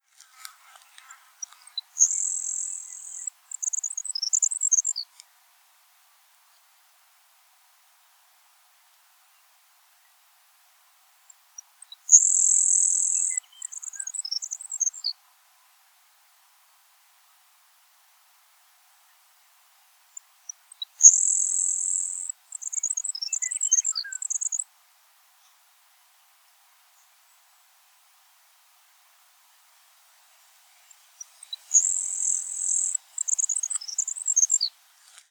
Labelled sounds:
Grasshopper Sparrow (Ammodramus savannarum)
- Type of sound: song
- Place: Goshen, Bingham County, Idaho, United States
- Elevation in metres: 1490
- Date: 2011-07-01 17:11
- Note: 'Typical' song followed immediately each time by 'alternate' song